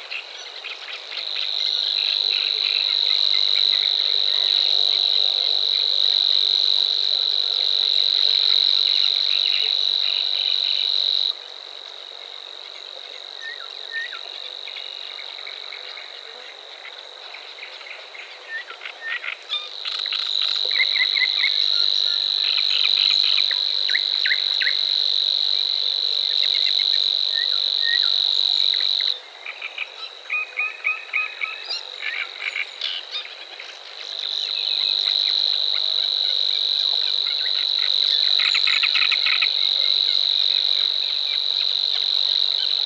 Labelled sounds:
Savi's Warbler (Locustella luscinioides)
- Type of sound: song